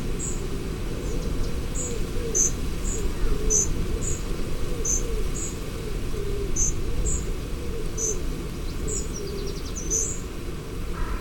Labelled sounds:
Spotted Flycatcher (Muscicapa striata)